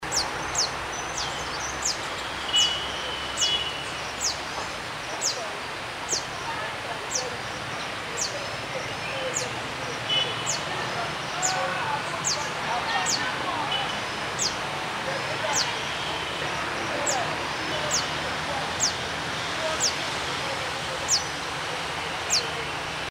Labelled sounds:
Reichenbach's Sunbird (Anabathmis reichenbachii)
- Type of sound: call
- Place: Limbe Botanical Garden, Limbe, Cameroon
- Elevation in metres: 0
- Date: 2012-03-07
- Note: two birds calling as they moved round a flowering bush